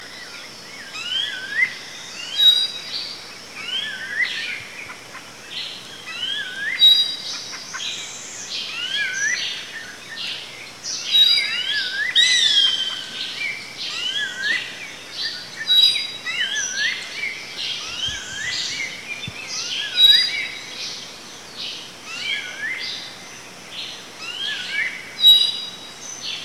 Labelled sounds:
Brown-backed Solitaire (Myadestes occidentalis)
- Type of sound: call
- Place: Gomez Farias area, Tamaulipas, Mexico
- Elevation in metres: 100
- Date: 2000-06-05 10:00
- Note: ID certainty 100%. (Archiv. tape 104 side A track 41 seq. A)